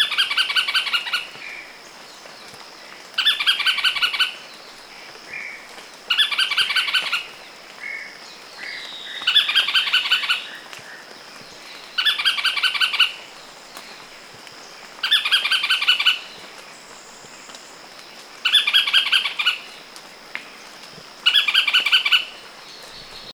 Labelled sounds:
White-eyed Foliage-gleaner (Automolus leucophthalmus)
- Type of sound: canto